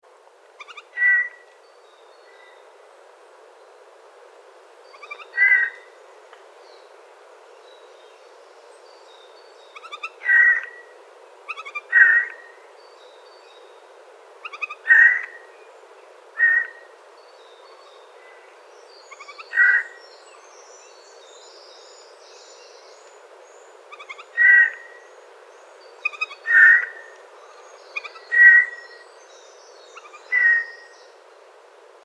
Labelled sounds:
Eurasian Jay (Garrulus glandarius)
- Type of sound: call, imitation
- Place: Knyszyn Forest (near Cieliczanka), Podlaskie Voivodeship, Poland
- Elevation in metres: 150
- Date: 2014-03-14 08:30
- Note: Pair of jays calling. Calls resemble Glaucidium passerinum call